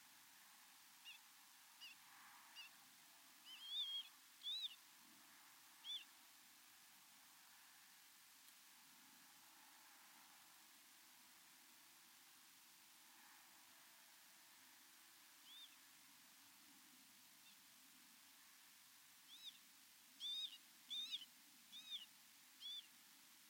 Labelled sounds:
Northern Lapwing (Vanellus vanellus)
- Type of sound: alarm call